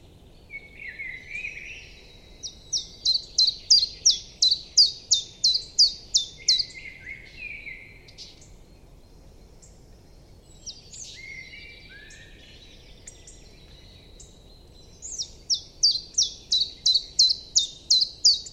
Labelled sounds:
Common Chiffchaff (Phylloscopus collybita)
- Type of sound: song
- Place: Torö, Nynäshamn, Stockholms län, Sweden
- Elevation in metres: 30
- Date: 2019-05-14 04:48